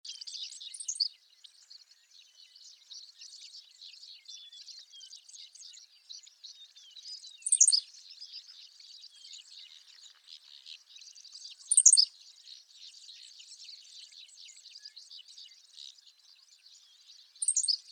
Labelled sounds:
Henslow's Sparrow (Centronyx henslowii)
- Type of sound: song
- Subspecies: henslowii
- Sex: male
- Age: adult
- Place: Prairie State Park, MO, United States
- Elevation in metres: 260
- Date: 2023-05-08 19:05
- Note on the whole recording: different from recorded earlier; interval shortened at 0:23, singing on sunny late afternoon from 1 m stalk in un-burned (= not recently, 2 or 3 years) prairie; shortened again at 1:25, taking off at the end; interval shortened at 2:15 for more from a new perch; individual no 2 on this date